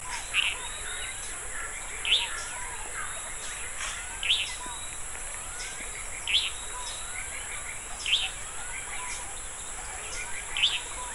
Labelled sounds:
Pied Water Tyrant (Fluvicola pica)
- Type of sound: song
- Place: San Pablo marsh, Carabobo 0 -, Venezuela
- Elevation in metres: 40
- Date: 1996-07-27